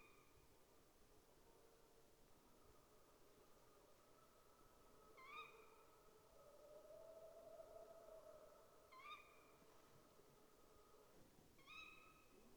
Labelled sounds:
Tawny Owl (Strix aluco)